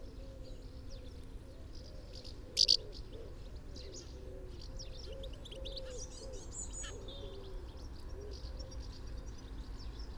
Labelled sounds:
Common House Martin (Delichon urbicum)
- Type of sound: call, flight call
- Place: Ryedale District (near Helperthorpe), North Yorkshire, England, United Kingdom
- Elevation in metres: 80
- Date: 2016-09-13 08:06